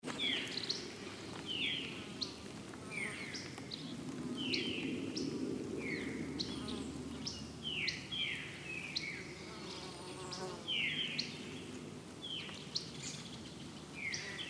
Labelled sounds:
Veery (Catharus fuscescens)
- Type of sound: alarm call
- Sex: male
- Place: Hector (near Burdett), Schuyler County, New York, United States
- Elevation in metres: 550
- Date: 2020-05-22 13:00